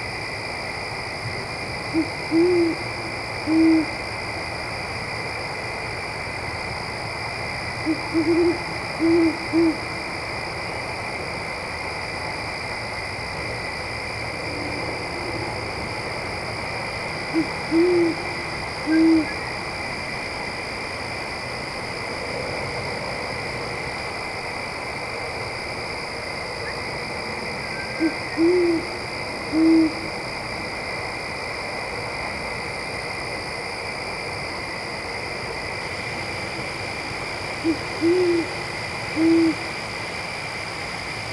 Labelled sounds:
Great Horned Owl (Bubo virginianus)
- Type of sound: call